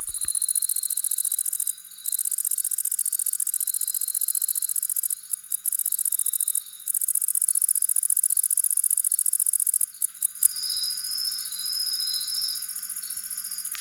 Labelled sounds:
Great Green Bush-cricket (Tettigonia viridissima)
- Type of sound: calling song
- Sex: male
- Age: adult
- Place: Korsika, Asco-Tal, France
- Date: 1983-05-25
- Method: studio recording
- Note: Filename: ttvi8303.wav; tape no.: U28/82r; oder CH2073; Tier 2 (am Ende wieder 1?)